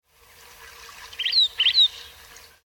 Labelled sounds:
Pine Grosbeak (Pinicola enucleator)
- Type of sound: flight call
- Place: Horns Båtvarv, Sweden
- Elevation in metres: 0
- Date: 2021-11-13 08:30